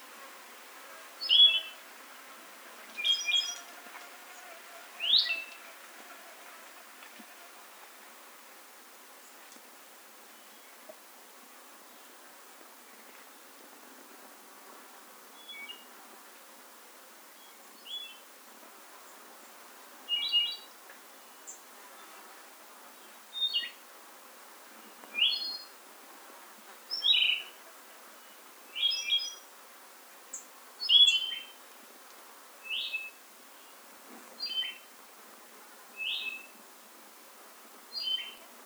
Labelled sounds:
Andean Solitaire (Myadestes ralloides)
- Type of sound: song